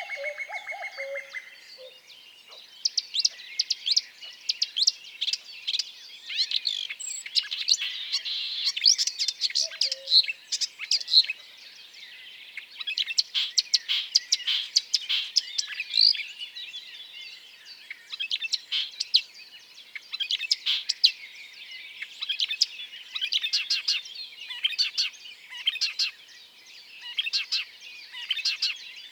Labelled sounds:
Marsh Warbler (Acrocephalus palustris)